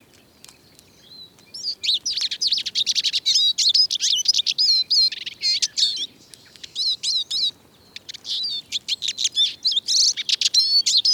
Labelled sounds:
Eurasian Siskin (Spinus spinus)
- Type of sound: call, song
- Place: Kielder Forest, Northumberland, England, United Kingdom
- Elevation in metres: 200
- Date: 1991-03-24 08:00